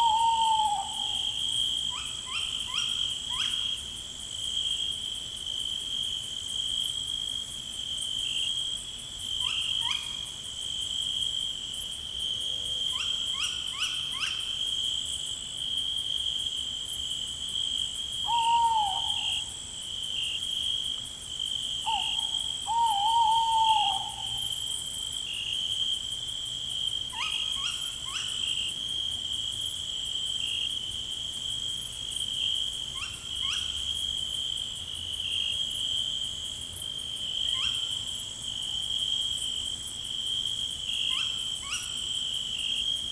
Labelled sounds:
Tawny Owl (Strix aluco)